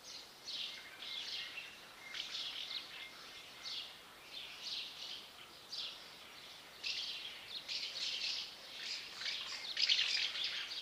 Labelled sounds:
Common House Martin (Delichon urbicum)
- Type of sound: song